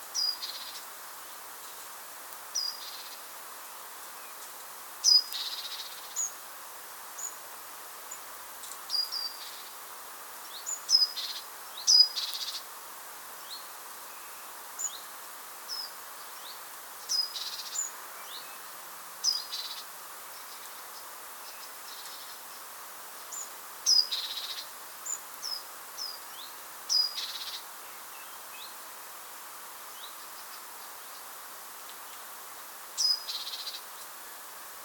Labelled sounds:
Great Tit (Parus major)
- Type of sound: alarm call, call
- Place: Colina do Sagrado Coração de Jesus, São Vicente, Braga, Portugal
- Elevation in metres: 240
- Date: 2022-01-11 09:19